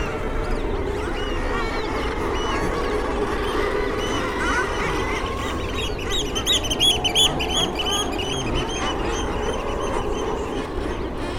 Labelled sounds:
Common Murre (Uria aalge)